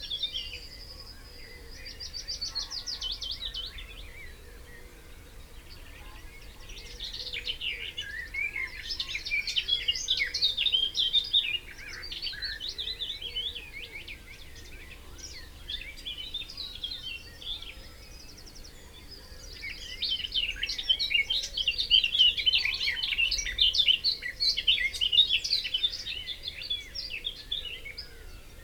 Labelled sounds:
Garden Warbler (Sylvia borin)
- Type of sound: song